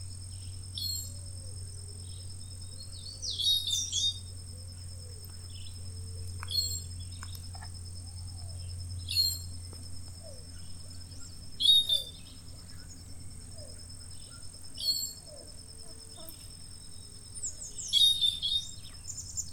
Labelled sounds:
Blacksmith Thrush (Turdus subalaris)
- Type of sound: call, song
- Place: Botucatu, São Paulo, Brazil
- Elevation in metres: 850
- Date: 2018-09-24 09:00